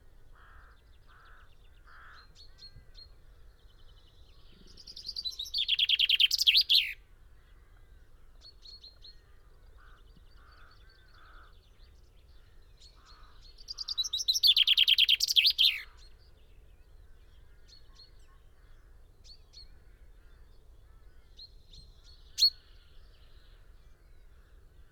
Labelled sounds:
Common Chaffinch (Fringilla coelebs)
- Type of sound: song